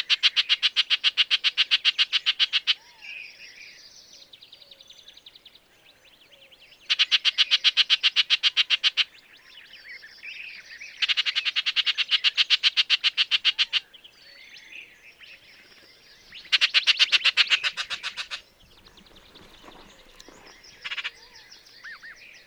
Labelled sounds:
Bullock's Oriole (Icterus bullockii)